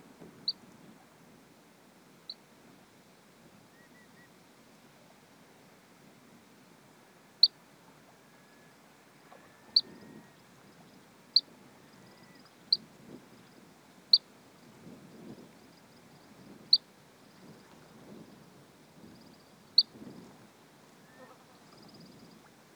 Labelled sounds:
Kentish Plover (Charadrius alexandrinus)